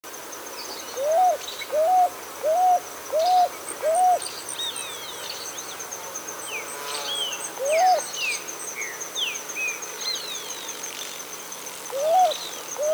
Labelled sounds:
Picui Ground Dove (Columbina picui)
- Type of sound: song
- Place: Manga, Minas Gerais, Brazil
- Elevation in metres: 480
- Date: 2002-02-08 14:57